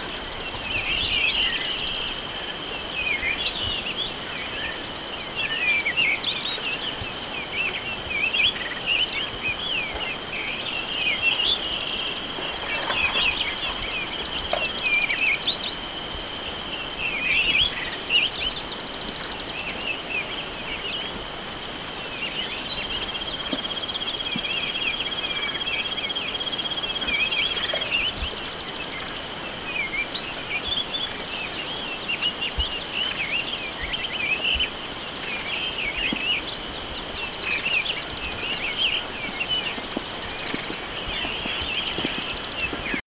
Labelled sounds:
Cape Robin-Chat (Cossypha caffra)